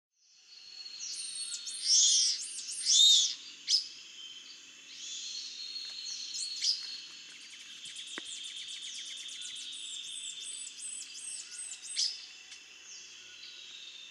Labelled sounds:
Zimmer's Flatbill (Tolmomyias assimilis)
- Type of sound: song
- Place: Mozeskreek area, W Suriname, Suriname
- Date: 2014-03-11 07:30